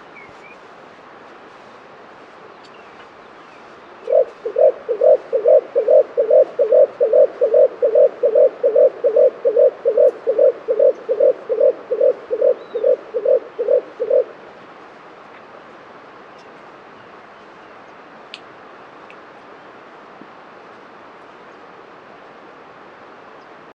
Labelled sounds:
White-winged Collared Dove (Streptopelia reichenowi)
- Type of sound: song